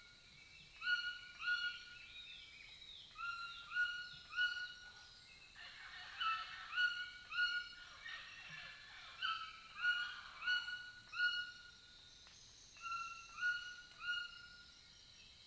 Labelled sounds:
White-throated Toucan (Ramphastos tucanus)
- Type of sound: song